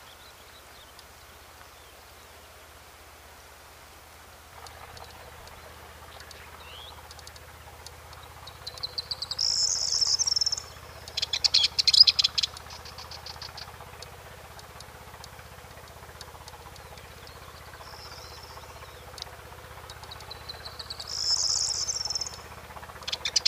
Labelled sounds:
Rüppell's Warbler (Curruca ruppeli)
- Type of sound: song